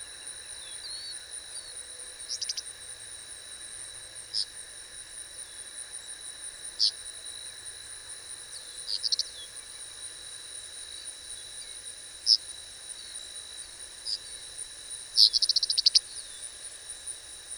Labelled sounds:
Eastern Meadowlark (Sturnella magna)
- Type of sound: call